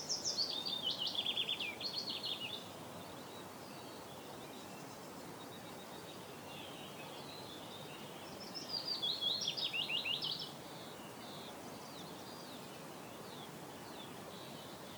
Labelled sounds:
Willow Warbler (Phylloscopus trochilus)
- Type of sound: song